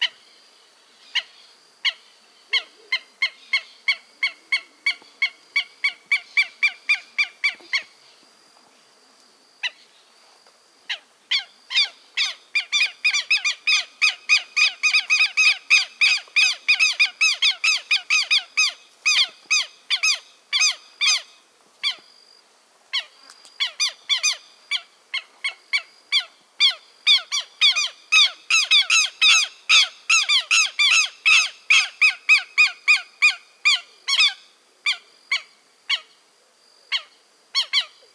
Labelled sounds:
Southern Lapwing (Vanellus chilensis)
- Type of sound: call